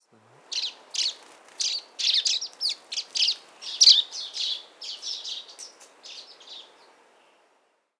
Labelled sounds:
Mauritius Grey White-eye (Zosterops mauritianus)
- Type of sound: call
- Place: Black River Gorges National Park, Plaines Wilhems District, Mauritius
- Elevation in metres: 650
- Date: 2017-10-03 15:30